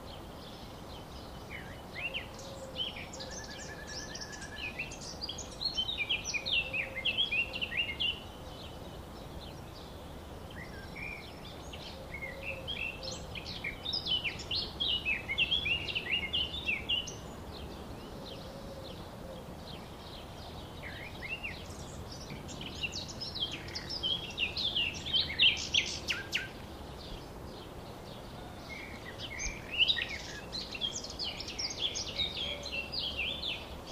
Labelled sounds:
Eurasian Blackcap (Sylvia atricapilla)
- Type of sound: song